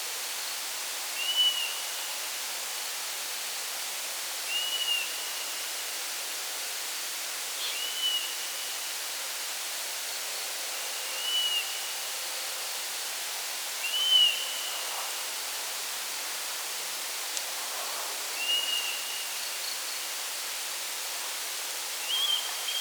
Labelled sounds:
Eurasian Stone-curlew (Burhinus oedicnemus)